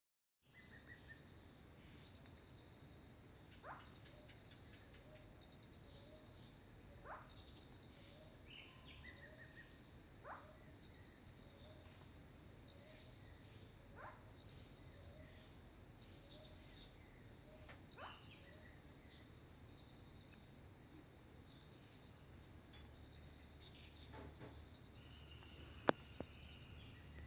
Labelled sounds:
Indian Scops Owl (Otus bakkamoena)
- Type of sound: song
- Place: Horana (near Olaboduwa), Colombo, Western Province, Sri Lanka
- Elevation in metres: 20
- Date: 2023-04-11 06:30